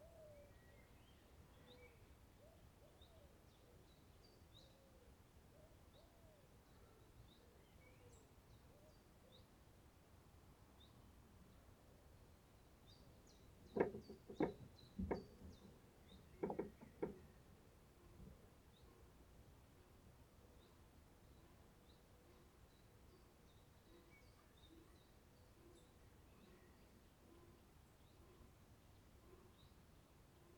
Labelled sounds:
Common Chiffchaff (Phylloscopus collybita)